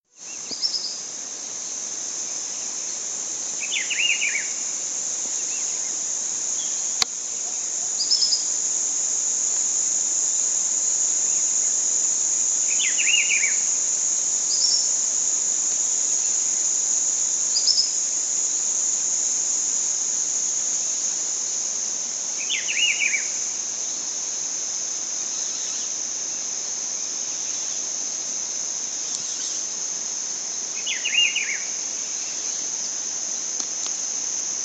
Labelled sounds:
Rufous-browed Peppershrike (Cyclarhis gujanensis)
- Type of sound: song
- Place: Santa María, Boyacá, Colombia
- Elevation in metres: 800
- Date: 2016-06-15 08:52